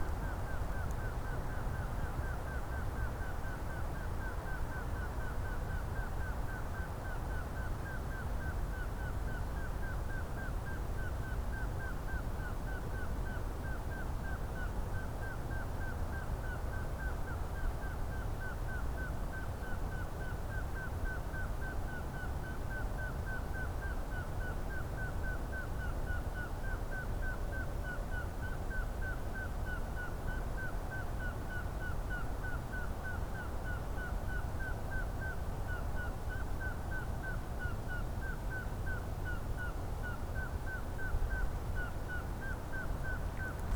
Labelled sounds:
Northern Saw-whet Owl (Aegolius acadicus)
- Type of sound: song
- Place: Northborough, Worcester County, Massachusetts, United States
- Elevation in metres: 80
- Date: 2015-01-06 18:00
- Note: Quite a good year for NSWO here. A local patch, very calm and quiet (15 deg f). Birds using field edges lined with dense small pines. Quite an array of sounds heard this evening. This clip is some sort of fairly quiet extremely rapid song, something I'd not heard before. This bird was seen and buzzed me in response to scream tapes. It began this song rendition in response to the screams